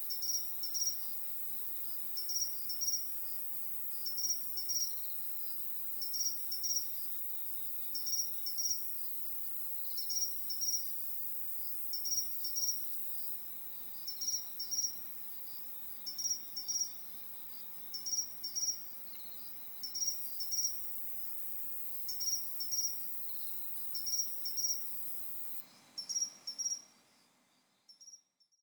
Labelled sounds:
Ruspolia lineosa
- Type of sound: calling song